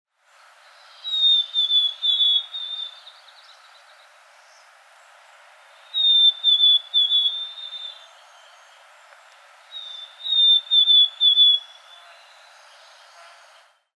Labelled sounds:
Black-capped Chickadee (Poecile atricapillus)
- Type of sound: song
- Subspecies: occidentalis
- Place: Juanita Bay Park, King County, WA, United States
- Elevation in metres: 5
- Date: 2009-04-21 10:24